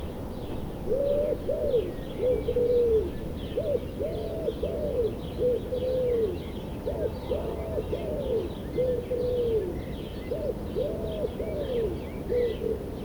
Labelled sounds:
Common Wood Pigeon (Columba palumbus)
- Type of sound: song
- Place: Marki, Wołomin County, Masovian Voivodeship, Poland
- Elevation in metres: 80
- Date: 2020-04-12 06:00